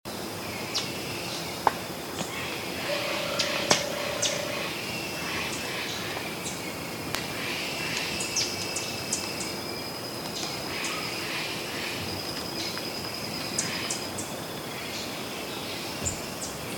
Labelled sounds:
Red-headed Barbet (Eubucco bourcierii)
- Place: PNN Picachos, río Pato cuenca alta, Colombia
- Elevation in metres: 1300
- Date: 1996-11-21